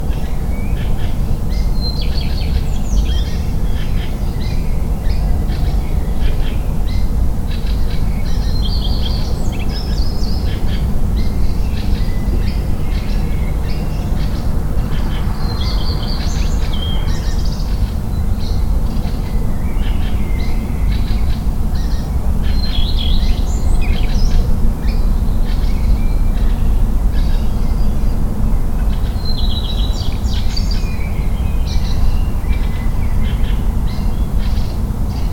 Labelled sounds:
Fieldfare (Turdus pilaris)
- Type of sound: song
- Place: Dziki Park Angielski na Gocławiu (near Warszawa), Warszawa, Mazowieckie, Poland
- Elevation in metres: 80
- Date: 2021-05-13 03:30